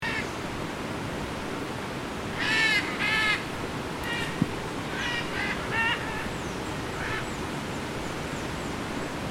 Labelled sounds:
Military Macaw (Ara militaris)
- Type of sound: song
- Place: Liborina, Antioquia, Colombia
- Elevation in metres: 460
- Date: 2017-07-21 17:30